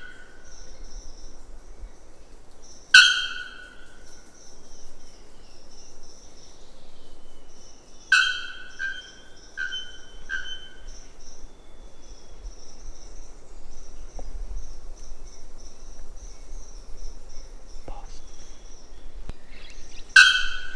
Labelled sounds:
Bare-throated Bellbird (Procnias nudicollis)
- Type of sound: song